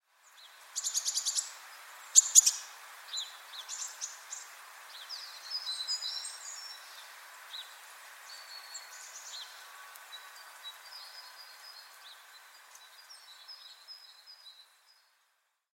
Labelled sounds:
Great Tit (Parus major)
- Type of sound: call
- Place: Brederolaan, Eindhoven, Noord-Brabant, Netherlands
- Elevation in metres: 20
- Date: 2023-01-19 09:32